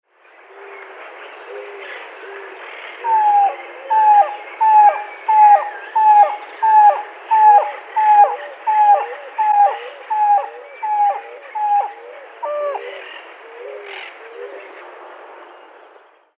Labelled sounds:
Ash-colored Cuckoo (Coccycua cinerea)
- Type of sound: song
- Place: Otamendi, Campana, Buenos Aires, Argentina